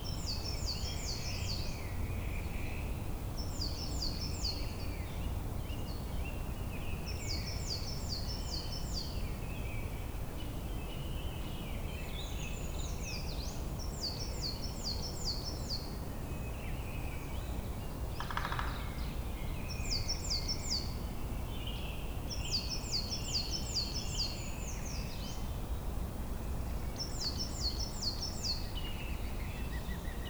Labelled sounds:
Great Spotted Woodpecker (Dendrocopos major)